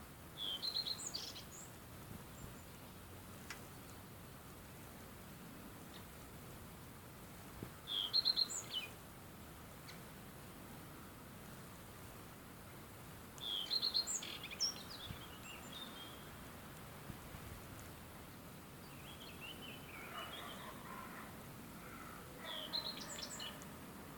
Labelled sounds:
Common Redstart (Phoenicurus phoenicurus)
- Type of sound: song
- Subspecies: phoenicurus
- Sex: male
- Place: Allschwil, Arlesheim, Basel-Landschaft, Switzerland
- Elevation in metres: 340
- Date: 2016-04-28 09:30